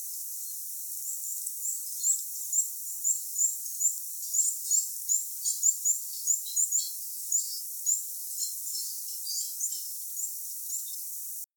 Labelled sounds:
Red-cheeked Cordon-bleu (Uraeginthus bengalus)
- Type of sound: call
- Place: Babati, Manyara Region, Tanzania
- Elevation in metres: 1000
- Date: 2018-06-13 15:00